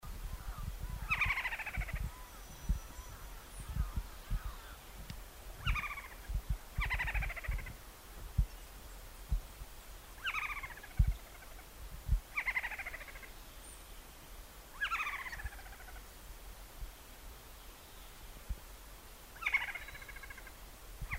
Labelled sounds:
Golden-headed Quetzal (Pharomachrus auriceps)
- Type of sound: song
- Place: Ulcumano Lodge, near Oxapampa. Pasco., Peru
- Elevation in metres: 2000
- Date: 2011-07-17
- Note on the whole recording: Two birds interacting